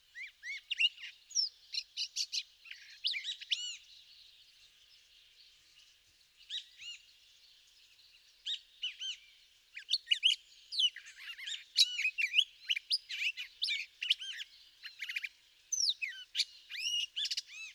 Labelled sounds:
Curve-billed Thrasher (Toxostoma curvirostre)
- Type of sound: song
- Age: adult
- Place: Oaxaca, San Augustin Etla, terreno de Golf, Mexico
- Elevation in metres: 1700
- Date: 2020-12-22 09:30